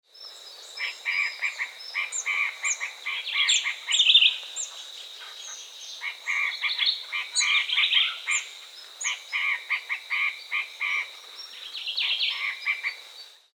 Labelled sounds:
Olive-breasted Greenbul (Arizelocichla kikuyuensis)
- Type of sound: call
- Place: Echuya Central Forest Reserve, Kabale, Western Region, Uganda
- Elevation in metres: 2400
- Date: 2015-02-25 07:08